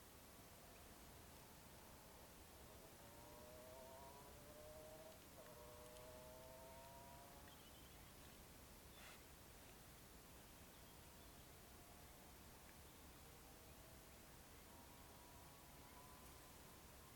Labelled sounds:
Spotted Crake (Porzana porzana)
- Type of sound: song